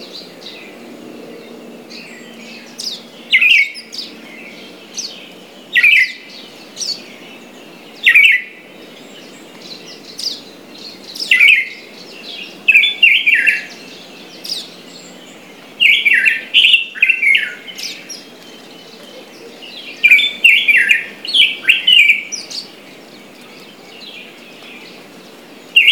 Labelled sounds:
Mauritius Grey White-eye (Zosterops mauritianus)
- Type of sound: call